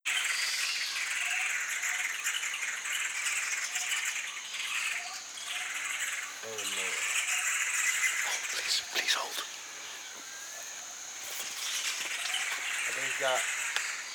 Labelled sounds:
White-headed Wood Hoopoe (Phoeniculus bollei)
- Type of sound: song
- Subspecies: jacksoni
- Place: Forest track, edge of Kakamega Forest, Kakamega County, Kenya
- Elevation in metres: 1600
- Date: 2022-01-27 09:16
- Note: Small group in lowland rain forest about 10 metres high. Recording amplified and high pass filter applied using Audacity